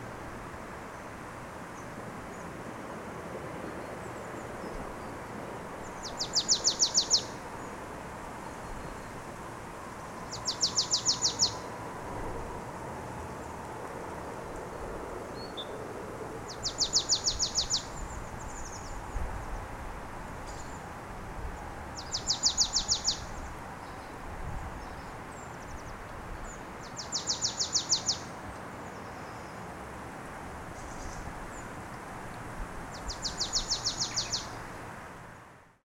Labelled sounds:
Marsh Tit (Poecile palustris)
- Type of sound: song